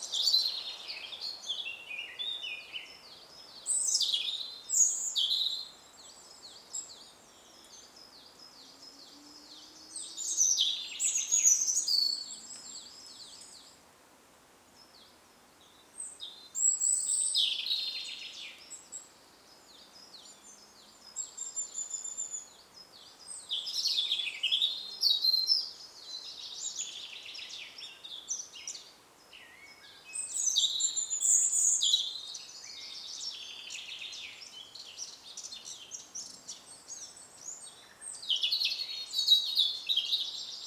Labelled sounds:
European Robin (Erithacus rubecula)
- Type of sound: song